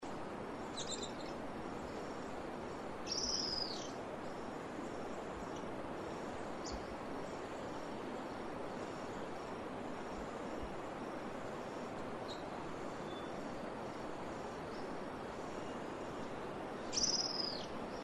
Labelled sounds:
Cinnamon-faced Tyrannulet (Phylloscartes parkeri)
- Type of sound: song
- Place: Manu Road below San Pedro, Peru
- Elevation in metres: 1200
- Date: 2006-05-16 10:00
- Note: two birds interacting